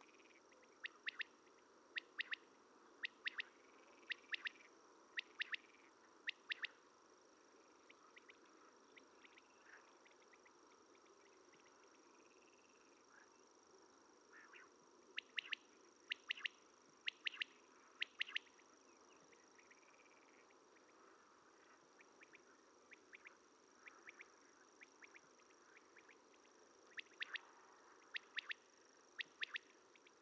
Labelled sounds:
Common Quail (Coturnix coturnix)
- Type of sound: song